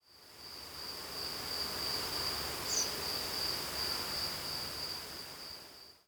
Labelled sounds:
European Pied Flycatcher (Ficedula hypoleuca)
- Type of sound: nocturnal flight call
- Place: Urbanização Mato Santo Espírito, Tavira, Faro, Portugal
- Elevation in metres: 30
- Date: 2020-09-24 03:54